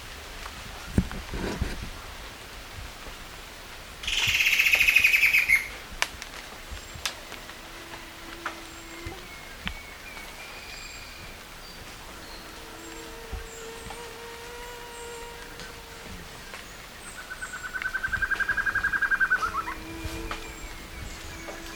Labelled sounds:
Plain-brown Woodcreeper (Dendrocincla fuliginosa)
- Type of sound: song
- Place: La Macarena, Meta, Colombia
- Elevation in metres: 280
- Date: 2013-10-02 07:00